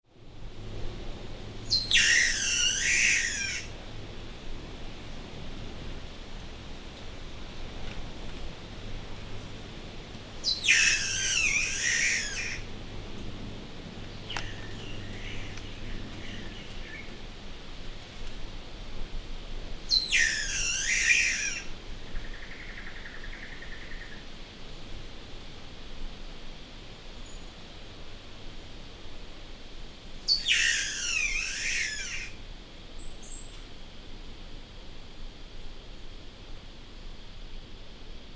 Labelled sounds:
Green Catbird (Ailuroedus crassirostris)
- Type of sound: call
- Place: Royal National Park, New South Wales, Australia
- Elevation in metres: 30
- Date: 2016-02-02 15:00
- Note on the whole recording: 'Cat' call. Second bird in distance calls once around 14:02s